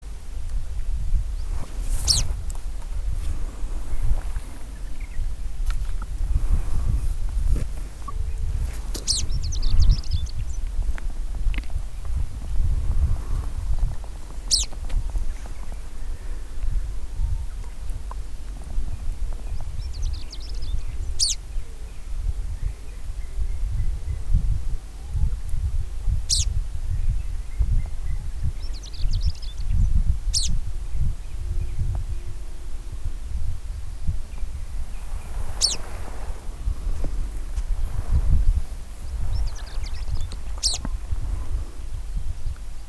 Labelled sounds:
Richard's Pipit (Anthus richardi)
- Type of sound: call
- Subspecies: ussuriensis
- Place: Khasanskiy rayon, Primorskiy kray, Russian Federation
- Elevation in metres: 130
- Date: 2015-04-07 09:00